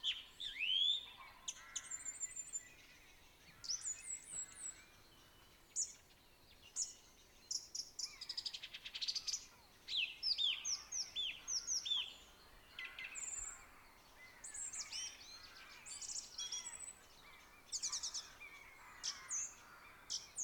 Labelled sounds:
Song Thrush (Turdus philomelos)